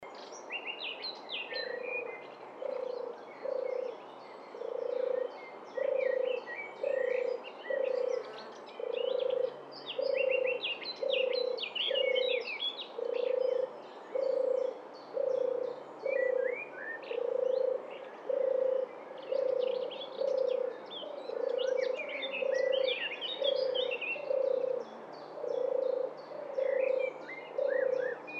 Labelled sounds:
European Turtle Dove (Streptopelia turtur)
- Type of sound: song
- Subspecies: turtur
- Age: adult
- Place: Knepp Estate, West Grinstead, West Sussex, England, United Kingdom
- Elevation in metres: 20
- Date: 2021-06-26 09:53